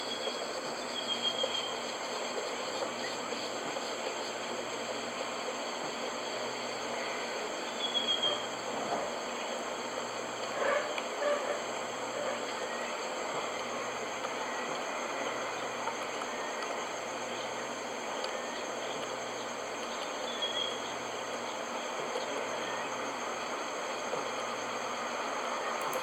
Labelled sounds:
Grey-breasted Crake (Laterallus exilis)
- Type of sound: call
- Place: Campus da Universidade Federal do Acre - UFAC, Brazil
- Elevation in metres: 160
- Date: 2016-11-04 13:40
- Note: Recorded at the Campus of the Federal University of Acre